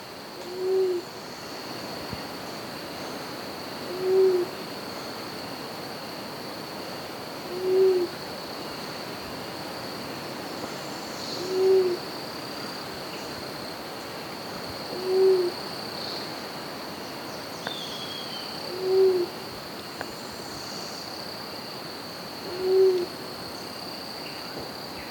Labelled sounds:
White-throated Quail-Dove (Zentrygon frenata)
- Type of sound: song
- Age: adult
- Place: Plataforma, San Martin, Peru
- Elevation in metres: 1600
- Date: 2013-06-26 07:30